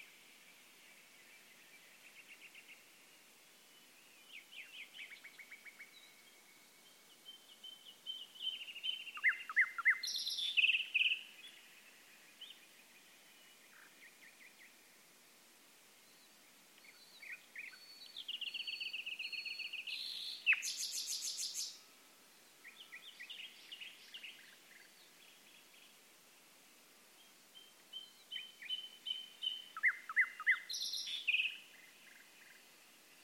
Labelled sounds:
Common Nightingale (Luscinia megarhynchos)
- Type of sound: song